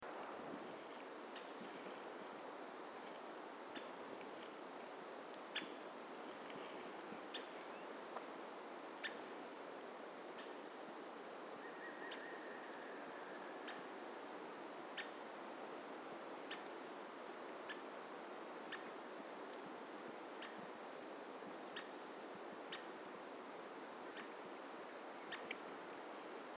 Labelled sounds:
Middle Spotted Woodpecker (Dendrocoptes medius)
- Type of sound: call
- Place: Białowieża (near Budy), Hajnówka County, Podlaskie Voivodeship, Poland
- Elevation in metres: 180
- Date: 2013-04-01 09:38
- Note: Very crappy and heavily edited: had my 'gain' turned very low by accident so boosted the volume considerably in Raven. Still, nice to compare this call with more often hear call of Greater spotted wp. Oak tree